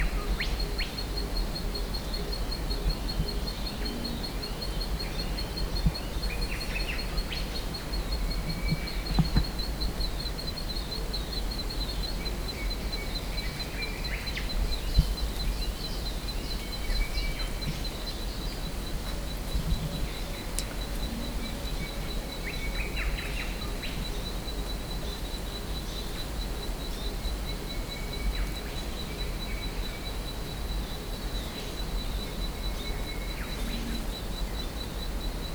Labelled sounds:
Santa Cruz Ground Dove (Pampusana sanctaecrucis)
- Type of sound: call
- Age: adult
- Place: Tabwemasana, Vanuatu
- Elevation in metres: 1164
- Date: 2021-09-01 7:55
- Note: Many repeated calls on about 400Hz from the very beginning of the recording and then again from 22s on. Taken during the Tabwemasana 2021 bird survey. This is the first recording of Santa Cruz Ground-dove published on Xeno Canto!